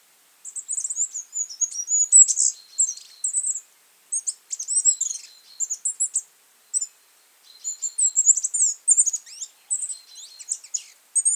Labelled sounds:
Goldcrest (Regulus regulus)